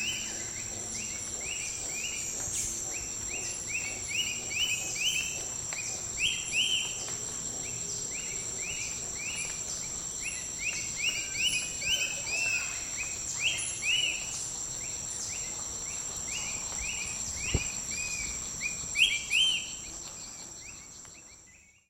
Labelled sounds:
Bright-rumped Attila (Attila spadiceus)
- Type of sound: call